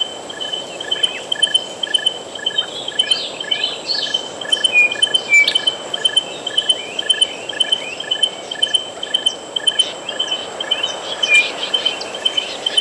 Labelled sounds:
Stierling's Wren-Warbler (Calamonastes stierlingi)
- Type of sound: song